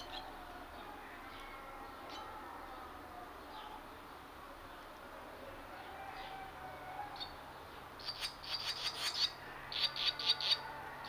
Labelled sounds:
Barn Swallow (Hirundo rustica)
- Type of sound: begging call